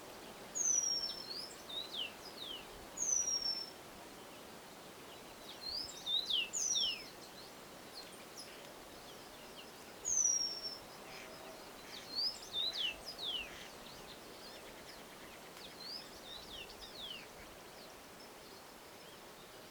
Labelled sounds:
Eurasian Penduline Tit (Remiz pendulinus)
- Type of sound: call-song